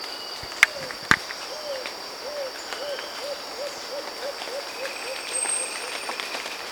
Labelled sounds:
Rose-crowned Fruit Dove (Ptilinopus regina)
- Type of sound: song
- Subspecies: xanthogaster
- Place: Mt Waiwuli near Letwurung, East Babar, Maluku Barat Daya, Maluku, Indonesia
- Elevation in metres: 220
- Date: 2011-08-13 08:30